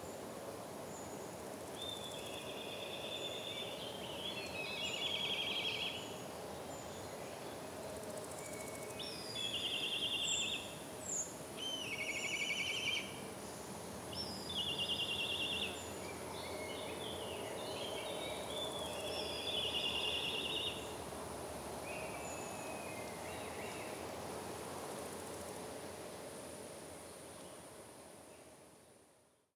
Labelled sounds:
Black Kite (Milvus migrans)
- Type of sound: call